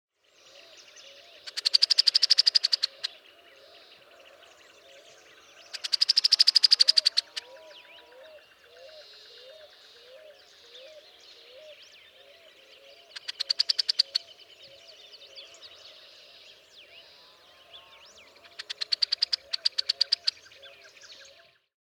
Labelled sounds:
Shiny Cowbird (Molothrus bonariensis)
- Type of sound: call
- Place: North-east of La Para, Mar Chiquita, Córdoba, Argentina
- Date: 2013-10-29 07:00